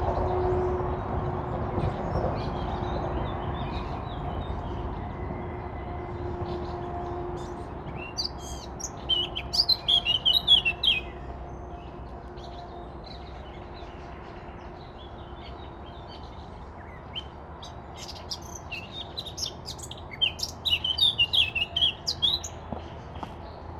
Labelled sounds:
Eurasian Blackcap (Sylvia atricapilla)
- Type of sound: song